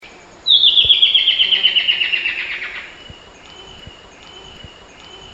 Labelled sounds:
White-bellied Antbird (Myrmeciza longipes)
- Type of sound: song
- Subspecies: griseipectus
- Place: Junglaven Lodge, Amazonas, Venezuela
- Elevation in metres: 120
- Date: 2009-03-10